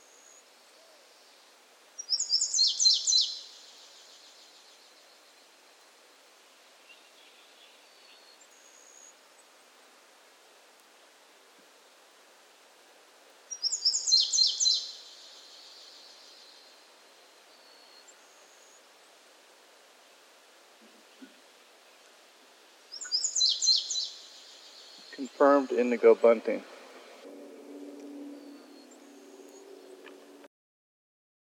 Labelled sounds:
Indigo Bunting (Passerina cyanea)
- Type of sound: song